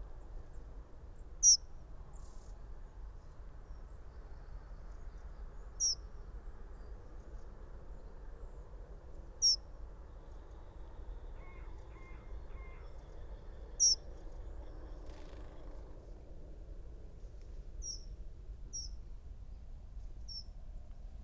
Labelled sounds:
Dunnock (Prunella modularis)
- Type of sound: call